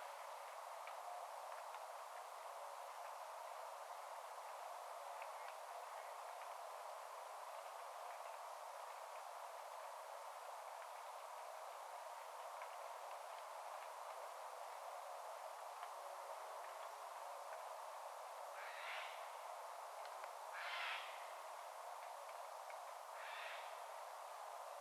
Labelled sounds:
Eurasian Jay (Garrulus glandarius)